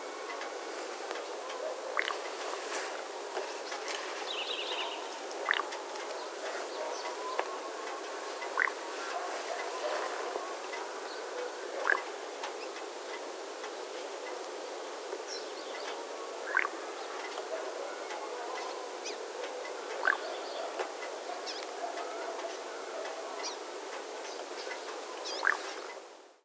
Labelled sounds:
Croaking Ground Dove (Columbina cruziana)
- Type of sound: song